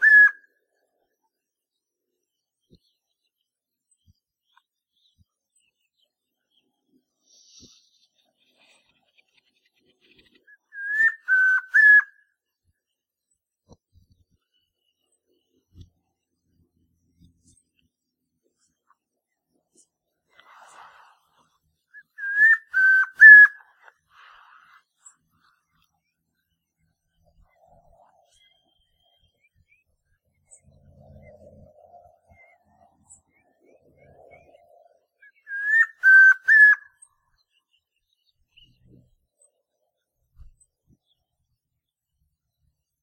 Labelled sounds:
Chestnut-crowned Antpitta (Grallaria ruficapilla)
- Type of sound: song